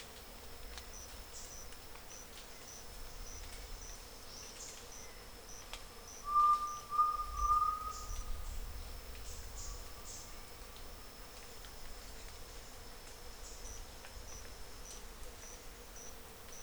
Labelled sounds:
Undulated Tinamou (Crypturellus undulatus)
- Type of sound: song